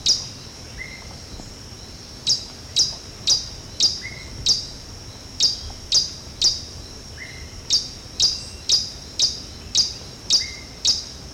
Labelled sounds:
Sparkling Violetear (Colibri coruscans)
- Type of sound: call